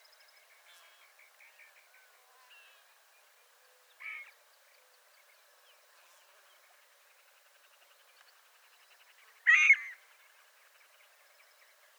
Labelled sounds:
Scaled Quail (Callipepla squamata)